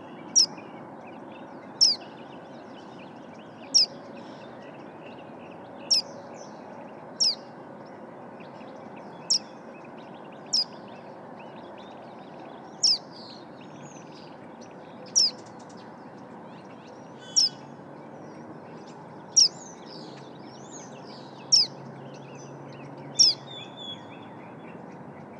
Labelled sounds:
Verdin (Auriparus flaviceps)
- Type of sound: call